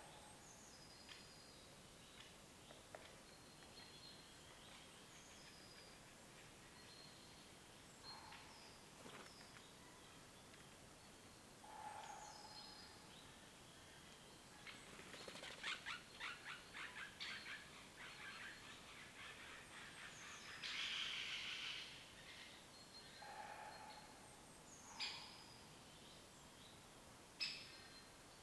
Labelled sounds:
Great Spotted Woodpecker (Dendrocopos major)
- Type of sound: drumming